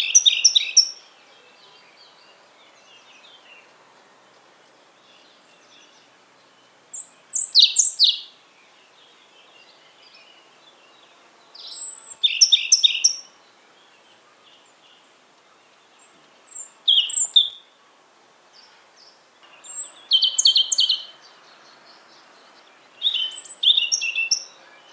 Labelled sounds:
European Robin (Erithacus rubecula)
- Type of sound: song